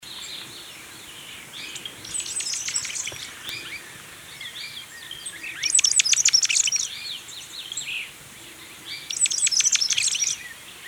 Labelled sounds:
Black Flowerpiercer (Diglossa humeralis)
- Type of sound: song
- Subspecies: aterrima
- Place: Azuay: Guagualoma, Ecuador
- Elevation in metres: 3150
- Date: 1993-02-12 06:45